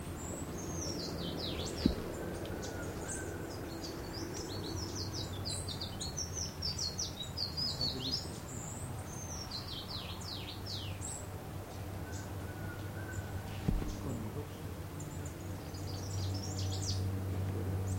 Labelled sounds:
Golden-fronted Whitestart (Myioborus ornatus)
- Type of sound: song
- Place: San Juan de Pasto, Corregimiento de Daza, Nariño, Colombia
- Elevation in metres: 2800
- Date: 2005-10-21 9:00
- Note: Podria ser M. melanocephalus o uno de los intermedio